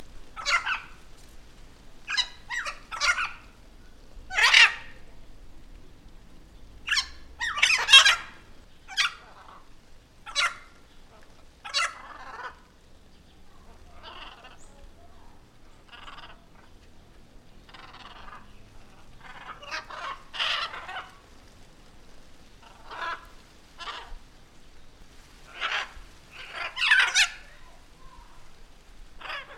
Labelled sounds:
Blue-and-yellow Macaw (Ara ararauna)
- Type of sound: call, duet, song
- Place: Sinop, Sinop, Mato Grosso, Brazil
- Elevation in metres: 380
- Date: 2021-10-07 15:30